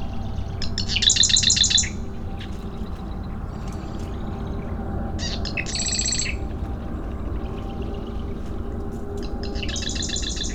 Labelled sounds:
Marsh Wren (Cistothorus palustris)